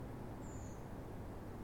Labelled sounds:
Redwing (Turdus iliacus)
- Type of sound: nocturnal flight call
- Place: Pont de l'Université (near Lyon), Rhône, Auvergne-Rhône-Alpes, France
- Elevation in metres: 170
- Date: 2022-11-23 00:30